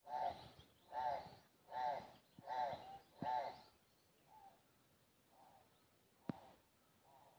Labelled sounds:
Schalow's Turaco (Tauraco schalowi)
- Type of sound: call
- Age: adult
- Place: Mt Hanang Forest Reserve, Manyara Region, Tanzania
- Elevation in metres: 2300
- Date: 2023-05-04 10:00